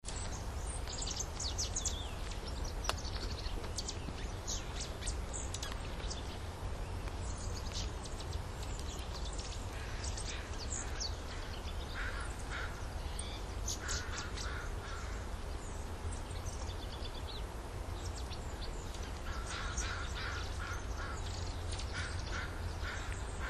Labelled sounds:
Dark-eyed Junco (Junco hyemalis)
- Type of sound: call, song
- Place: Swan Lake, Victoria, Vancouver Island, BC, Canada
- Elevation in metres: 60
- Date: 2011-02-27 16:00